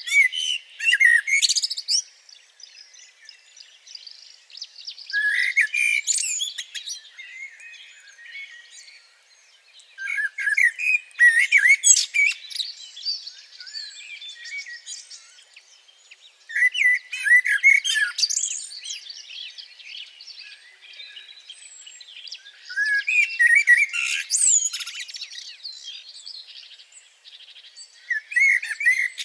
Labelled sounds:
Common Blackbird (Turdus merula)
- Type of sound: song